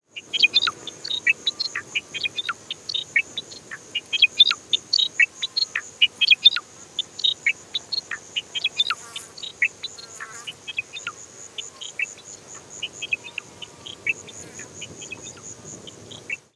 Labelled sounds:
Brown Songlark (Cincloramphus cruralis)
- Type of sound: song
- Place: Sturt National Park (near Tibooburra), New South Wales, Australia
- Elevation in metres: 120
- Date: 2020-09-02 08:00